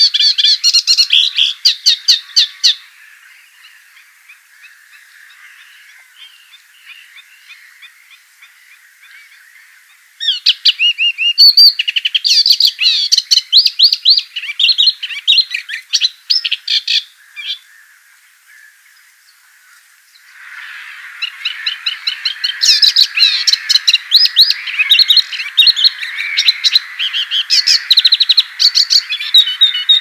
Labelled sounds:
Moustached Warbler (Acrocephalus melanopogon)
- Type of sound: song